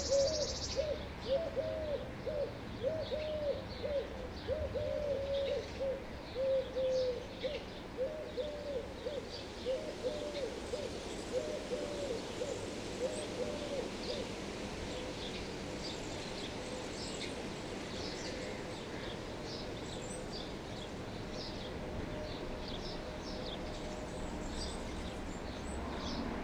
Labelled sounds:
Wood Warbler (Phylloscopus sibilatrix)